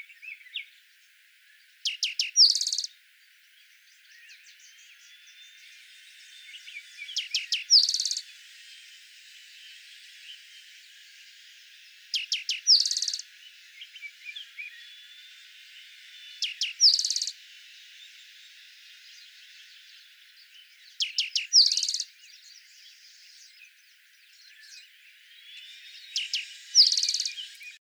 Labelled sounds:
Spotted Towhee (Pipilo maculatus)
- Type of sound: song